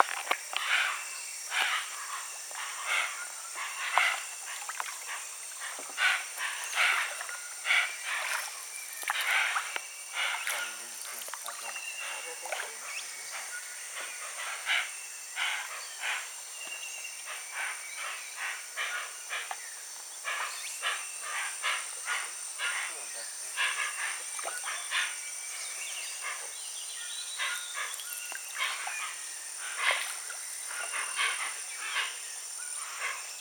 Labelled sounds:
Hoatzin (Opisthocomus hoazin)
- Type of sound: call
- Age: adult
- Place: Pañacocha (near El Retiro), Shushufindi, Sucumbíos, Ecuador
- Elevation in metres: 220
- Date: 2023-06-28 07:00
- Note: Natural vocalizations from one or more individuals at sunrise. Recorded from canoe in dense flooded forest